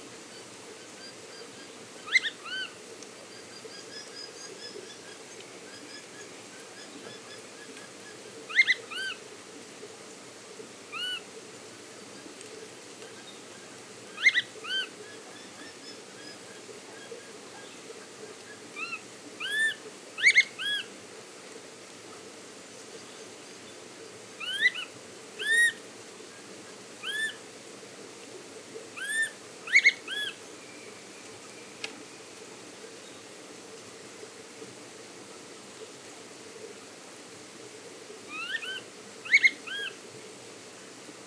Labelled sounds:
Grey-hooded Attila (Attila rufus)